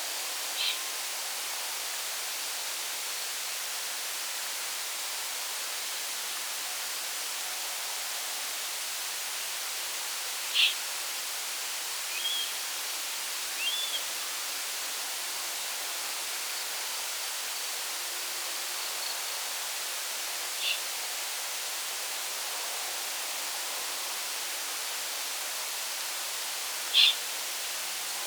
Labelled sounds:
Eurasian Stone-curlew (Burhinus oedicnemus)